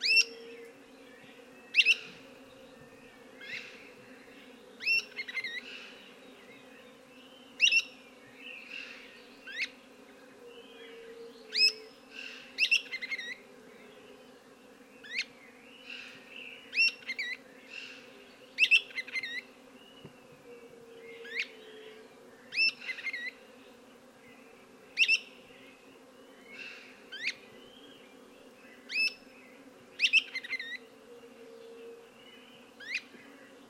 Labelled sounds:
Nutting's Flycatcher (Myiarchus nuttingi)
- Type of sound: dawn song